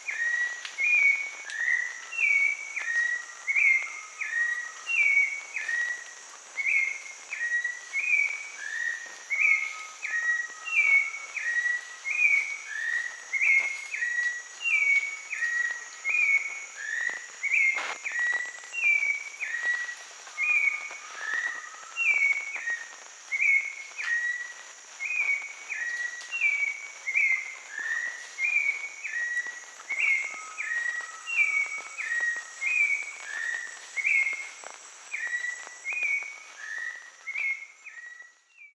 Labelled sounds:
Hauxwell's Thrush (Turdus hauxwelli)
- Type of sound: song